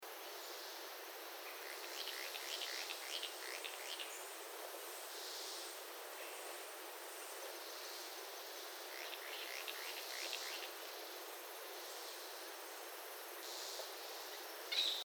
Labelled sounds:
Black-tailed Tityra (Tityra cayana)
- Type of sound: song
- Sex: male
- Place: Reserva Biológica do Tinguá, Nova Iguaçu, RJ, Brazil
- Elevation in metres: 500
- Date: 2018-03-03 11:00